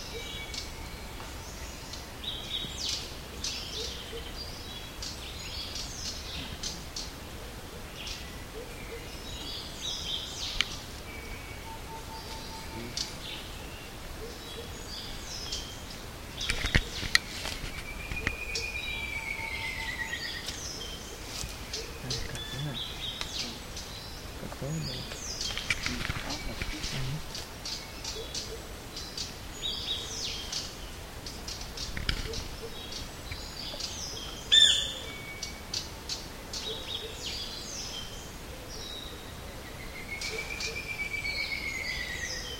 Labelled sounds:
Golden-crowned Warbler (Basileuterus culicivorus)
- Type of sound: call